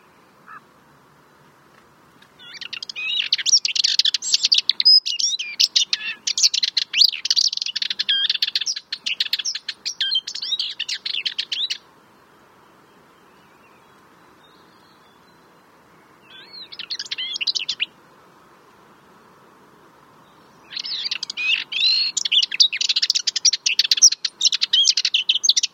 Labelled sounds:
Subalpine Warbler (Sylvia cantillans)
- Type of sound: song